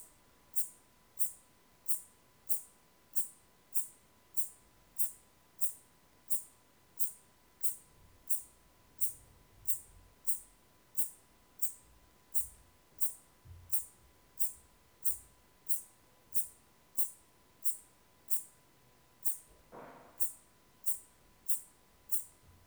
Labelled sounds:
Eupholidoptera chabrieri
- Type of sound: calling song